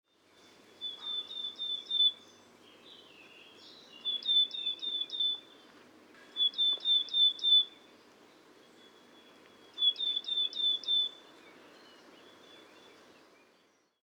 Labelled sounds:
Caspian Tit (Poecile hyrcanus)
- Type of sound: song
- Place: Roodbarak, Iran
- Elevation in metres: 1400
- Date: 2017-04-15 10:10